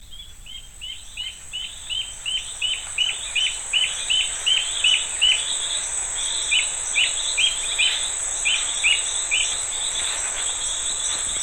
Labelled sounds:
Rufous-capped Nunlet (Nonnula ruficapilla)
- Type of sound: song
- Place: Manu Amazonia Lodge, Cuzco, Peru
- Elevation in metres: 200
- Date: 1995-06-29 15:30
- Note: ID certainty 100%. (Archiv. tape 29 side B track 13 seq. A)